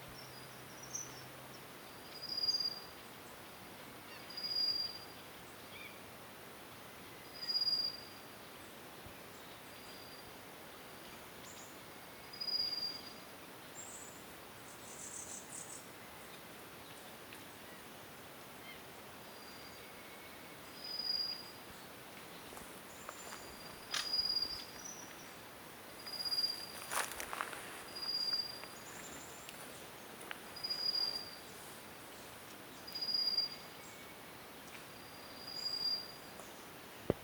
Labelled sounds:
Rufous-faced Warbler (Abroscopus albogularis)
- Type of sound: song